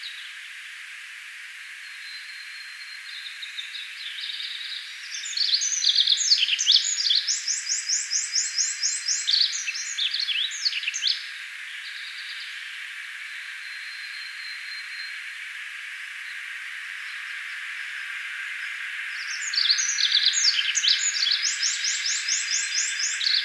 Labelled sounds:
Olive-backed Pipit (Anthus hodgsoni)
- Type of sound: song